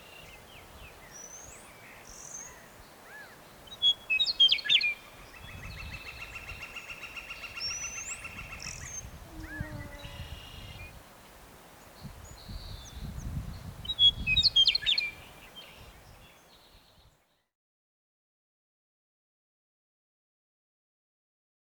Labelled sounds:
Western Meadowlark (Sturnella neglecta)
- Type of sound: song